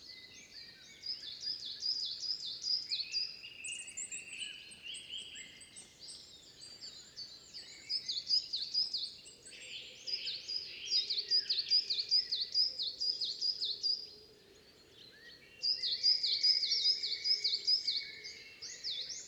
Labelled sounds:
Coal Tit (Periparus ater)
- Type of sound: song